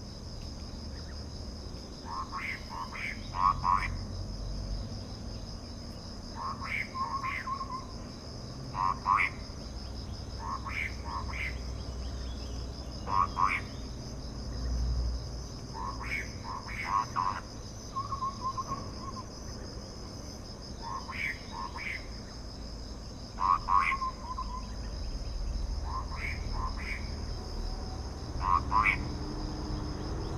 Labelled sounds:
Taiwan Scimitar Babbler (Pomatorhinus musicus)
- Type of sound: song